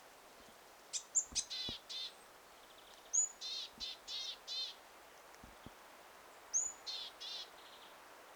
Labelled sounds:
Willow Tit (Poecile montanus)
- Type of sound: call
- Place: Strängnäs, Strängnäs Municipality, Södermanlands län, Sweden
- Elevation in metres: 20
- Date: 2020-12-06 14:00